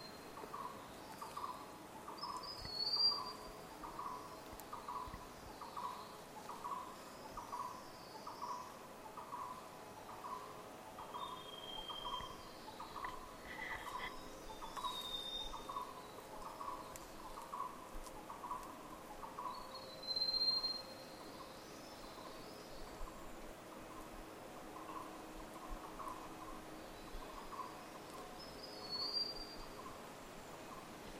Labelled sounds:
Mountain Tailorbird (Phyllergates cucullatus)
- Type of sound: song